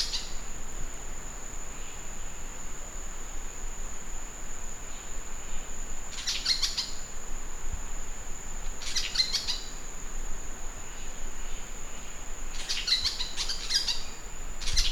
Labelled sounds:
Rarotonga Monarch (Pomarea dimidiata)